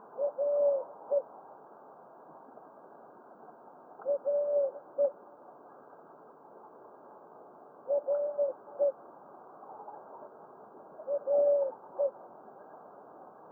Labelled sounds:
Eurasian Collared Dove (Streptopelia decaocto)
- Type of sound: song